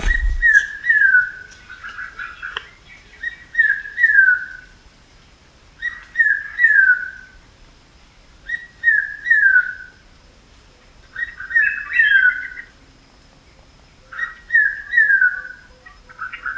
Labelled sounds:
Olive Long-tailed Cuckoo (Cercococcyx olivinus)
- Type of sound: song
- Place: Calandula, Malanje, Angola
- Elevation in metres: 1100
- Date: 2018-05-10 06:45